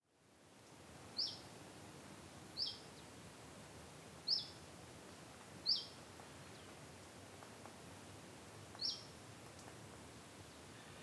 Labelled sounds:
Common Chiffchaff (Phylloscopus collybita)
- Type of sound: call
- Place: Naturpark Stromberg-Heuchelberg, Baden-Württemberg, Germany
- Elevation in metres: 280
- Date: 2017-10-01 17:45
- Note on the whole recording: Sweeoo call. Young oak forest stands. High Pass Filter 75 Hz 48 dB, 400 Hz 6 dB. Common Chiffchaff (Phylloscopus collybita) sweeoo calls 2017